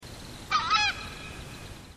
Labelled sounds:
Southern Screamer (Chauna torquata)
- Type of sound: call
- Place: Banhado do Maçarico region, Rio Grande, Rio Grande do Sul, Brazil
- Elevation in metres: 2
- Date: 2011-06-06 07:15
- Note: In marsh